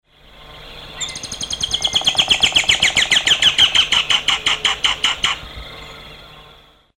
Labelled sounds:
Amazon Kingfisher (Chloroceryle amazona)
- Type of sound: song
- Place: Quinto Potrero-Arroyo Guazu, Caaguazu, Paraguay
- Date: 2001-09-09